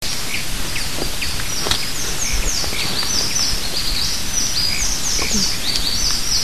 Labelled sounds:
Golden-fronted Whitestart (Myioborus ornatus)
- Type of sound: song
- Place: Lepipuerto, Serrania de los Yariguies, Colombia
- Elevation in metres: 2900
- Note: Also Frog sp